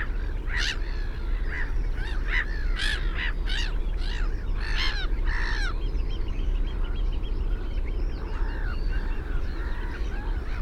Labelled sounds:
Black-headed Gull (Chroicocephalus ridibundus)